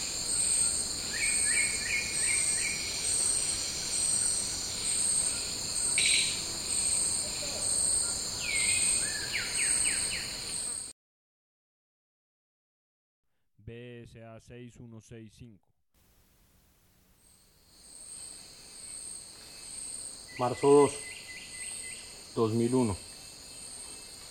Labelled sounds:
Lawrence's Thrush (Turdus lawrencii)